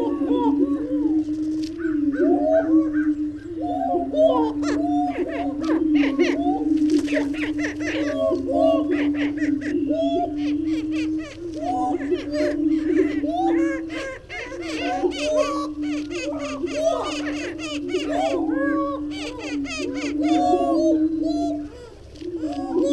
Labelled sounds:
Greater Prairie Chicken (Tympanuchus cupido)